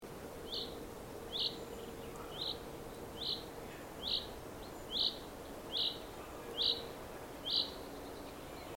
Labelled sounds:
Common Chaffinch (Fringilla coelebs)
- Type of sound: call
- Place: Ganzenhoek, Meijendel, Zuid-Holland, Netherlands
- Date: 2009-03-21